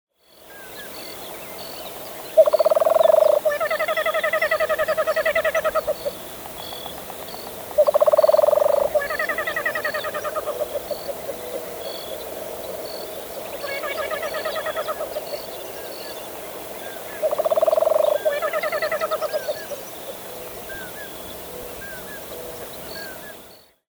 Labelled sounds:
Lesser Nighthawk (Chordeiles acutipennis)
- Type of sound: call
- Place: Proctor Valley Rd, San Diego County, California, United States
- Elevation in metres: 170
- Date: 2020-04-24 05:16